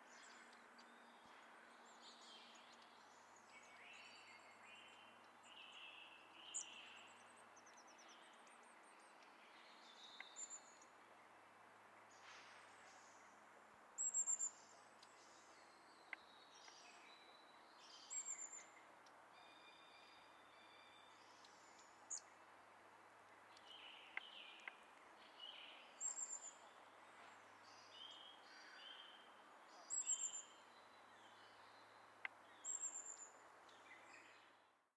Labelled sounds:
Long-tailed Tit (Aegithalos caudatus)
- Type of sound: call